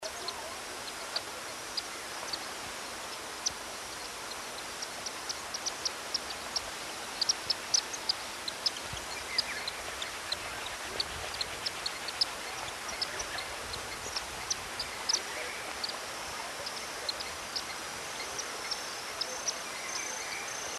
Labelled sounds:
Sick's Swift (Chaetura meridionalis)
- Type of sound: call
- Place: Estação Ecológica de Murici, Murici, Alagoas, Brazil
- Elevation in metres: 530
- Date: 2002-10-12 17:30
- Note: DCB 432-1, flock with eight individuals